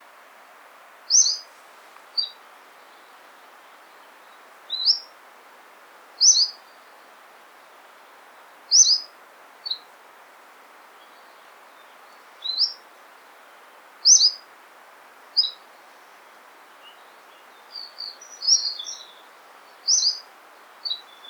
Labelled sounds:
Pacific-slope Flycatcher (Empidonax difficilis)
- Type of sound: song
- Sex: male
- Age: adult
- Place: Pine Creek, Inyo County, California, United States
- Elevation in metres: 2400
- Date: 2002-06-18 11:00